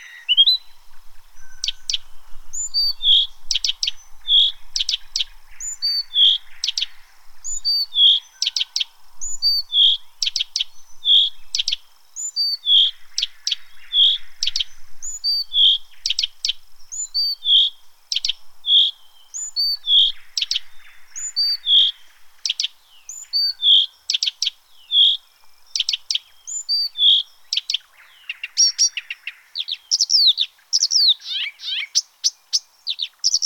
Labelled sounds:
Blyth's Reed Warbler (Acrocephalus dumetorum)